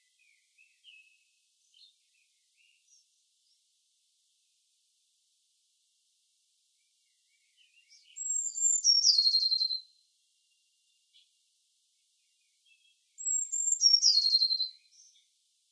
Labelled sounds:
Eurasian Blue Tit (Cyanistes caeruleus)
- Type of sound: song